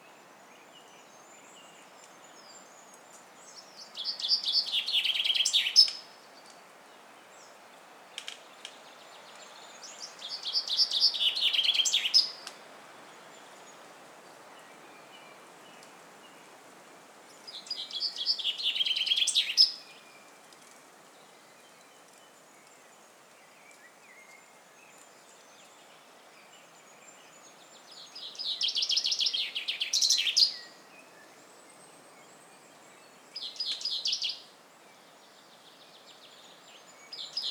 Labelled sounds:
Common Chaffinch (Fringilla coelebs)